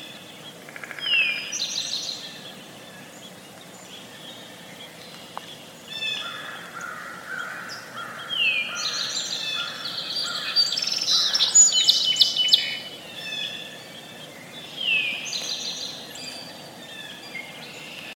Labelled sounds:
Eastern Towhee (Pipilo erythrophthalmus)
- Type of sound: song